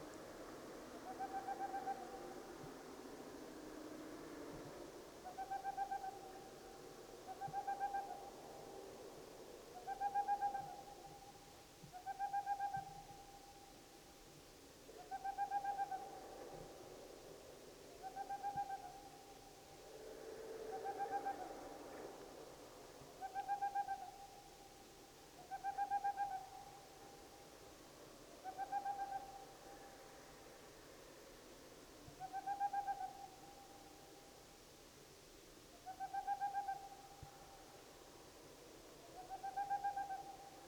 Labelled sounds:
Boreal Owl (Aegolius funereus)
- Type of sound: song